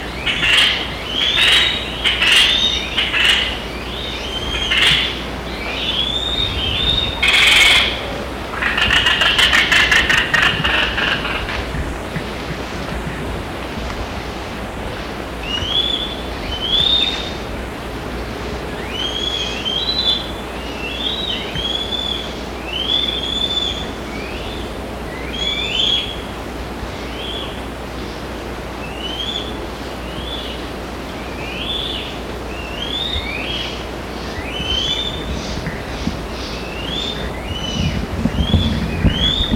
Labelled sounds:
Black Noddy (Anous minutus)
- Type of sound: call
- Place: Adamstown, Pitcairn I., United Kingdom
- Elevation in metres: 200
- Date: 2012-02-19 17:00
- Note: not seen; calling from thick grove